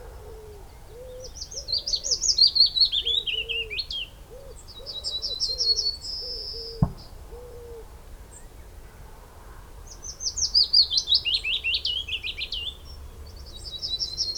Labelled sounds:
Willow Warbler (Phylloscopus trochilus)
- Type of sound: song